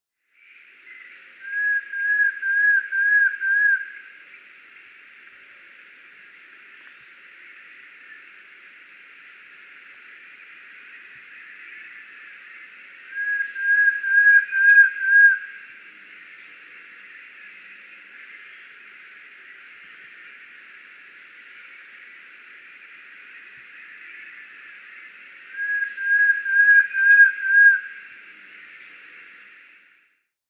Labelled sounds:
Fasciated Antshrike (Cymbilaimus lineatus)